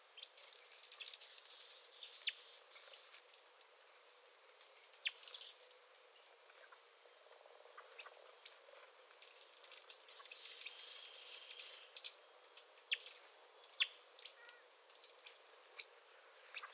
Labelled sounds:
Brassy-breasted Tanager (Tangara desmaresti)
- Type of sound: call
- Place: Parque Estadual dos Três Picos, Nova Friburgo, RJ, Brazil
- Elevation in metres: 1300
- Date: 2018-06-30 07:00